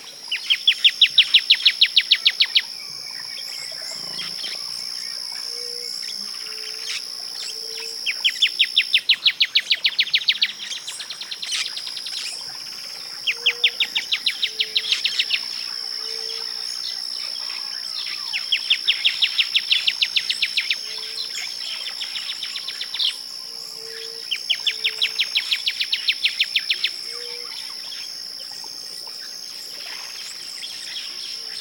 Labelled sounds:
Pacific Antwren (Myrmotherula pacifica)
- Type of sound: song